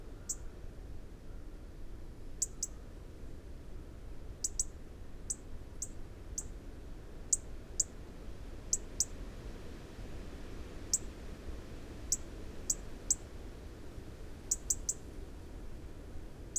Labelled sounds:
European Robin (Erithacus rubecula)
- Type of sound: call
- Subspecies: melophilus
- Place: Ryedale District, (near Helperthorpe), North Yorkshire, England, United Kingdom
- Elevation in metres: 80
- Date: 2020-09-26 06:42